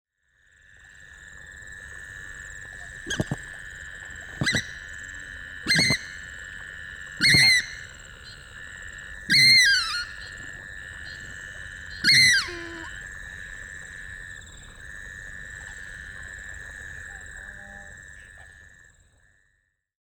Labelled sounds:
Australasian Swamphen (Porphyrio melanotus)
- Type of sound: song
- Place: Little Llangothlin Nature Reserve, New South Wales, Australia
- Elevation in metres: 1400
- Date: 2022-02-17 20:00